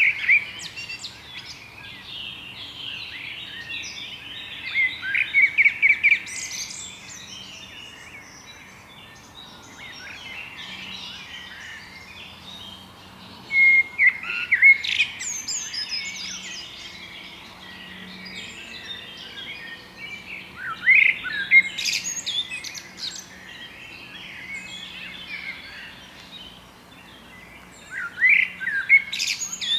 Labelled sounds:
Common Blackbird (Turdus merula)
- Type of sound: song